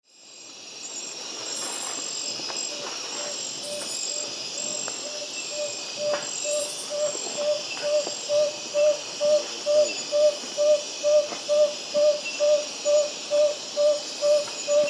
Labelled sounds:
Tawny-bellied Screech Owl (Megascops watsonii)
- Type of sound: song
- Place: Pantiacolla Lodge, Madre de Dios, Peru
- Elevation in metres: 420
- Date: 2019-09-27 21:10